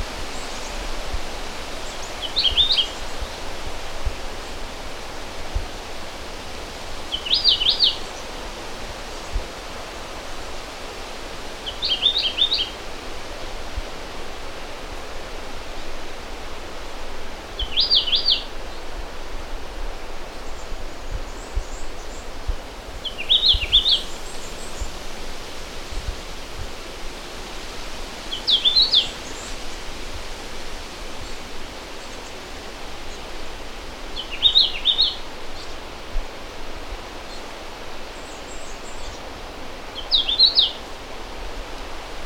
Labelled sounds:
Bianchi's Warbler (Phylloscopus valentini)
- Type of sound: song